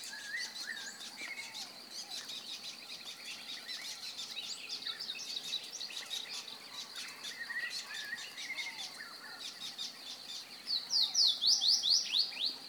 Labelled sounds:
Cinnamon-rumped Seedeater (Sporophila torqueola)
- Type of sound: song